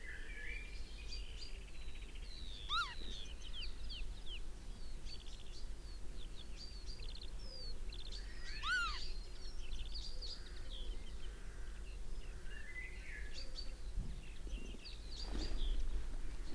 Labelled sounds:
Northern Lapwing (Vanellus vanellus)
- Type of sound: call
- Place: Ryedale District (near Helperthorpe), North Yorkshire, England, United Kingdom
- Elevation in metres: 80
- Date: 2011-07-02 07:19